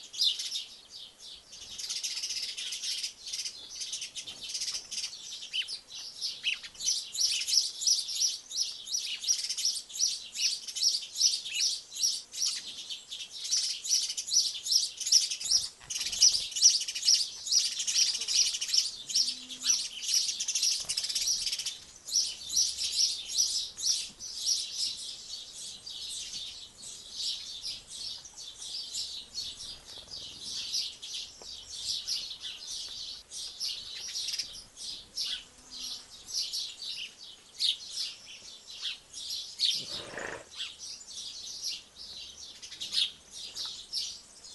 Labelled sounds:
House Sparrow (Passer domesticus)